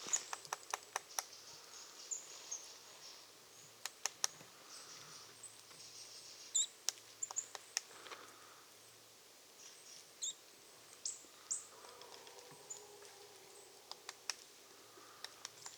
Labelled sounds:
Marsh Tit (Poecile palustris)